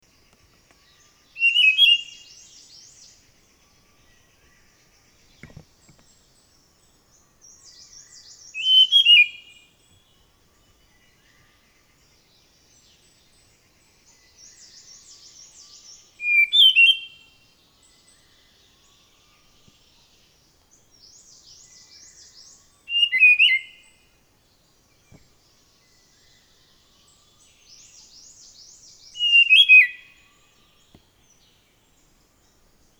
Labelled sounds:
Blue-fronted Robin (Cinclidium frontale)
- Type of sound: song
- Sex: male
- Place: Eaglenest Wildlife Sanctuary, Arunachal Pradesh, India
- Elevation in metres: 1800
- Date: 2012-04-27 06:00